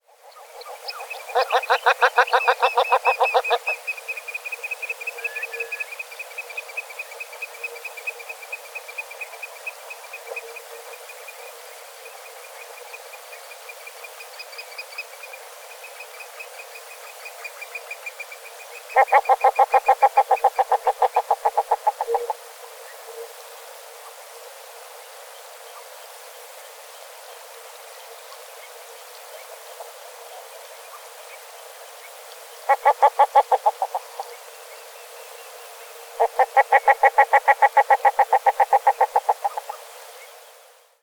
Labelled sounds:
Common Shelduck (Tadorna tadorna)
- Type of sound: call
- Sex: female
- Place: Speicherkoog-Süd 2, Barlt, Dithmarschen, Schleswig-Holstein, Germany
- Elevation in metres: 0
- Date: 2013-07-04 21:23
- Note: At the shore of the wadden sea